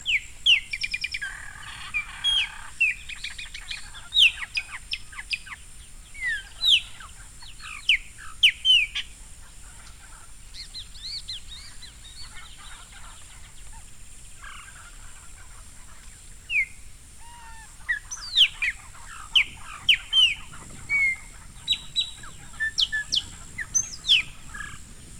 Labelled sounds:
Chopi Blackbird (Gnorimopsar chopi)
- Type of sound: song
- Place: Pantanal, Porto Jofre area, Mato Grosso, Brazil
- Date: 2005-07-29 15:00
- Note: ID certainty 90%. (Archiv. tape 377 side B track 28 seq. B)